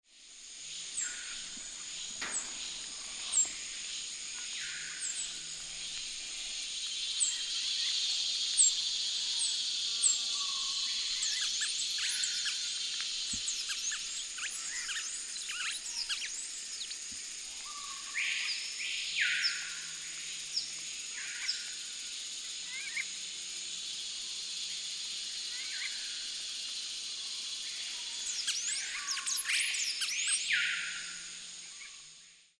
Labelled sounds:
Blue Dacnis (Dacnis cayana)
- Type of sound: call, song
- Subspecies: cayana
- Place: Cristalino Jungle Lodge, MT, Brazil
- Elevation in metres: 200
- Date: 2011-08-05 17:20
- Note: Natural vocalization. First calls, then quiet complex song later in the cut